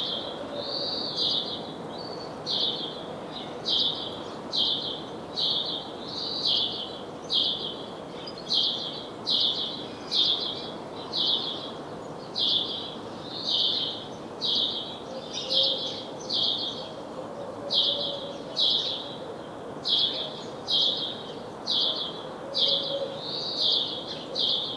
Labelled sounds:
House Sparrow (Passer domesticus)
- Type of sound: call